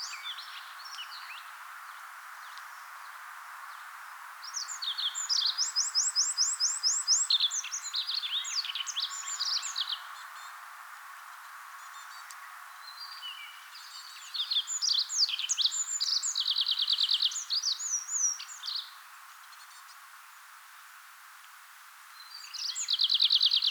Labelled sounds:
Olive-backed Pipit (Anthus hodgsoni)
- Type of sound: song